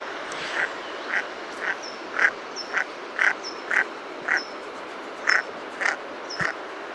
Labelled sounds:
Tufted Duck (Aythya fuligula)
- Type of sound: flight call
- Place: Dividal, Troms, Norway
- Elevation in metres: 800
- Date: 2012-06-15 10:30